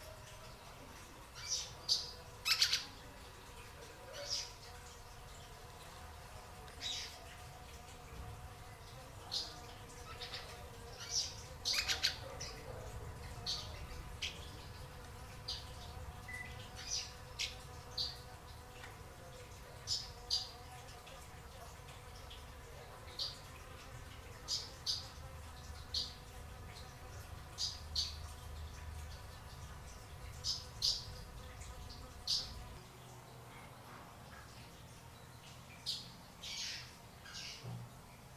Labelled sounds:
Eurasian Crag Martin (Ptyonoprogne rupestris)